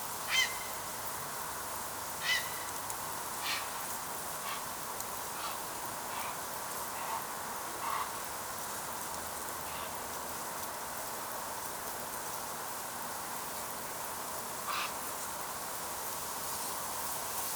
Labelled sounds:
Grey Heron (Ardea cinerea)
- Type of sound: alarm call, call
- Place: Le Mesnil-Saint-Denis, Yvelines, Île-de-France, France
- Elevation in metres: 170
- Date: 2020-12-07 22:00